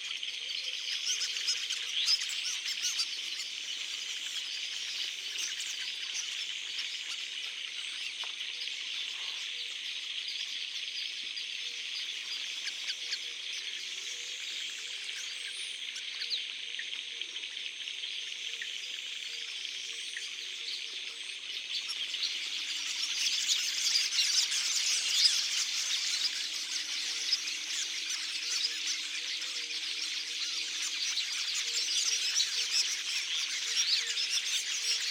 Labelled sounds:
Vieillot's Black Weaver (Ploceus nigerrimus)
- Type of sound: call